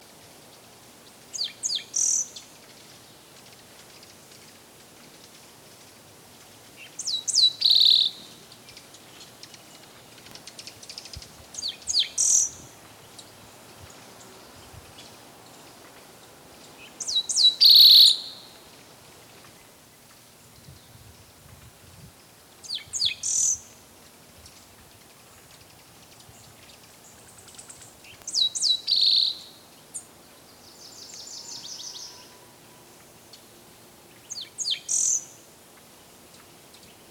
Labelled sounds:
Collared Towhee (Pipilo ocai)
- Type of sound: song
- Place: Valle Nacional road, Oaxaca, Mexico
- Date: 2001-03-19 12:00
- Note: ID certainty 100%. (Archiv. tape 124 side B track 19 seq. A)